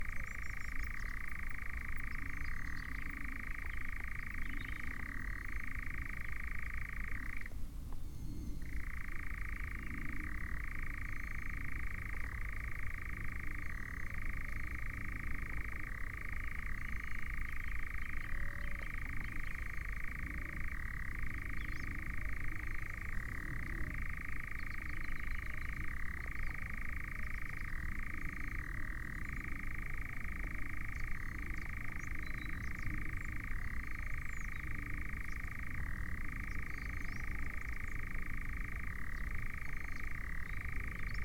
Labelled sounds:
European Nightjar (Caprimulgus europaeus)
- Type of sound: song
- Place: Great Britain (near Edwinstowe), Nottinghamshire, England, United Kingdom
- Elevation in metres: 80
- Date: 2020-05-27 21:30